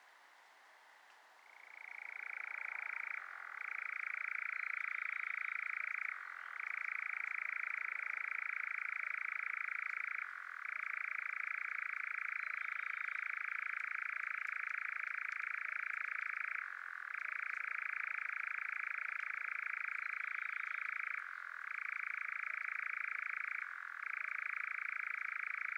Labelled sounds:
European Nightjar (Caprimulgus europaeus)
- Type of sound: song
- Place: Karlstad, Värmlands län, Sweden
- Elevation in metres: 110
- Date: 2020-05-29 02:15